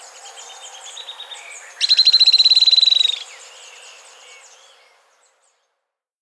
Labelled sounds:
Southern Beardless Tyrannulet (Camptostoma obsoletum)
- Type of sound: song
- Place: Mana Dulce, Cundinamarca, Colombia
- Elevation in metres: 380
- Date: 2020-03-06 08:30
- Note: same ind. as XC534551